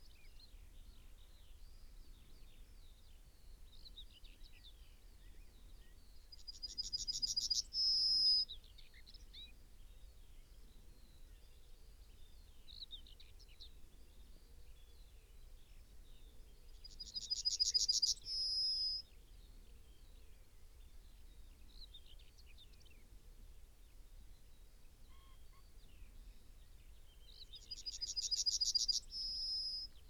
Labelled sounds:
Yellowhammer (Emberiza citrinella)
- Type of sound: song